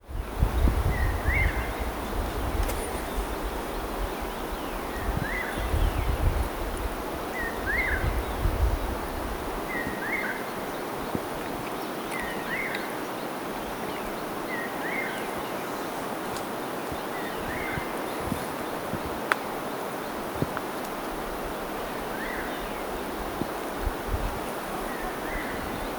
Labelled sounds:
Large Hawk-Cuckoo (Hierococcyx sparverioides)
- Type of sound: song
- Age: adult
- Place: Yushan National Park, Chiayi County, Taiwan
- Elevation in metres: 2700
- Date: 2022-06-16 13:45